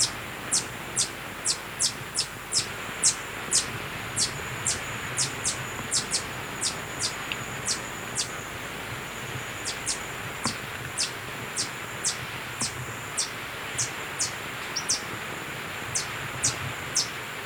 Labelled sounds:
Tooth-billed Hummingbird (Androdon aequatorialis)
- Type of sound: call